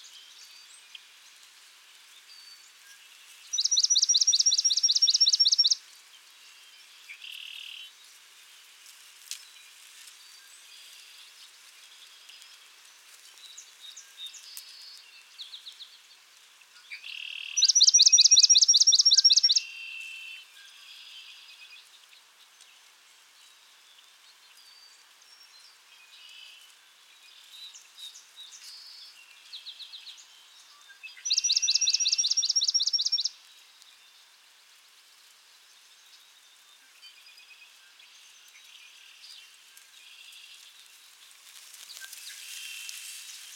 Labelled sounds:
Swamp Sparrow (Melospiza georgiana)
- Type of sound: song